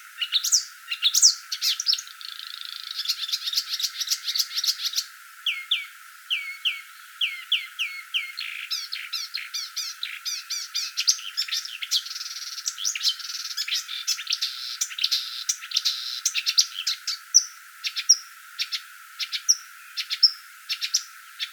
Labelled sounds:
Marsh Warbler (Acrocephalus palustris)